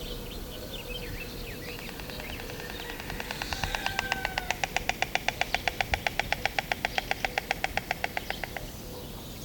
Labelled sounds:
White Stork (Ciconia ciconia)
- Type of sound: song
- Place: Micloșoara, Orașul Baraolt, Județul Covasna, Romania
- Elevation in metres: 480
- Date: 2022-06-03 07:58